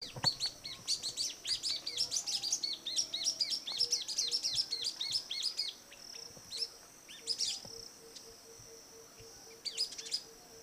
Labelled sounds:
Sierra Leone Prinia (Schistolais leontica)
- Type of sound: duet, song
- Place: Dalaba, Guinea
- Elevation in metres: 1300
- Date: 2022-11-25 07:00